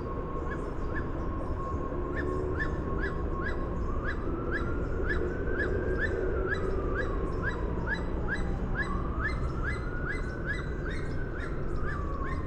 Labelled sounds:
Andean Guan (Penelope montagnii)
- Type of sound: alarm call